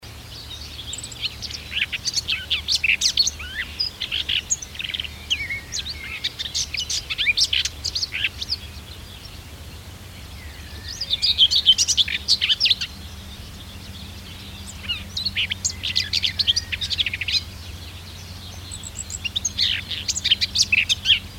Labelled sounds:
Common Whitethroat (Curruca communis)
- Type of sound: alarm call, song
- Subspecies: communis
- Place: Fynshoved, Denmark
- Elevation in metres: 5
- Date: 2020-05-31 04:22